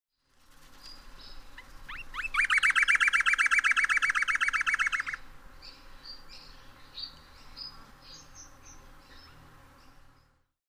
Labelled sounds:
Yellow-throated Miner (Manorina flavigula)
- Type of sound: call
- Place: Ikara-Flinders Ranges National Park, South Australia, Australia
- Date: 2023-10-22 16:00